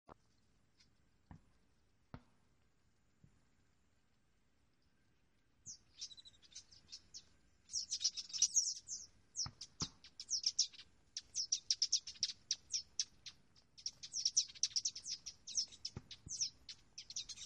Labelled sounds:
Black-headed Weaver (Ploceus melanocephalus)
- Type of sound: call, song
- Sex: female, male
- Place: brazo del este, sevilla, andalucía, Spain
- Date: 2015-07-29